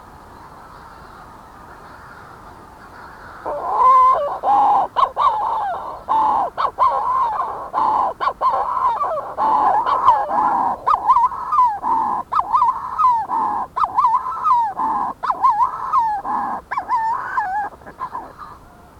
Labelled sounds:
Manx Shearwater (Puffinus puffinus)